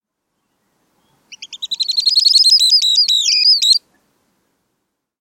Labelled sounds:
Temminck's Stint (Calidris temminckii)
- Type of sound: song
- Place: Stekenjokk, Lappland, Sweden
- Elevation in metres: 800
- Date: 2016-06-13 08:30